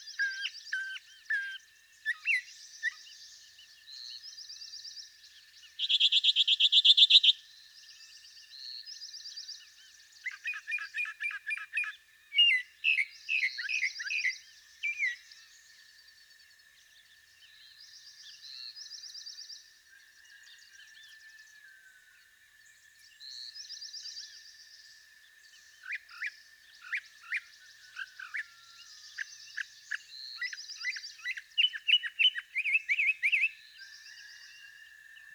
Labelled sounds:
Northern Mockingbird (Mimus polyglottos)
- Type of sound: song